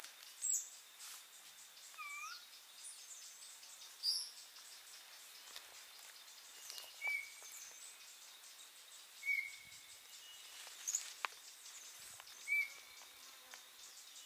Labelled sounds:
La Selle Thrush (Turdus swalesi)
- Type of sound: song
- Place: Zapoten, Dominican Republic
- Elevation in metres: 2000
- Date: 2016-03-21 09:00